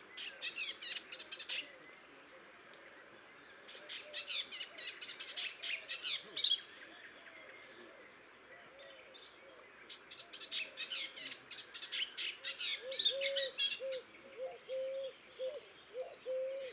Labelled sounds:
Eastern Olivaceous Warbler (Iduna pallida)
- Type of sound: song